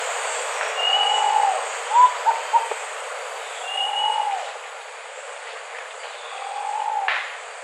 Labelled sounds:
Dusky Pigeon (Patagioenas goodsoni)
- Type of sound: call, song
- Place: Playa de Oro, Esmeraldas Province, Ecuador
- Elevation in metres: 160
- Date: 2001-04-11 00:00